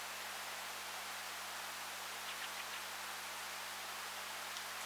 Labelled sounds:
Fieldfare (Turdus pilaris)
- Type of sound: nocturnal flight call
- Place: Belton Woods, Grantham, United Kingdom
- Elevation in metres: 130
- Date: 2021-03-24 21:30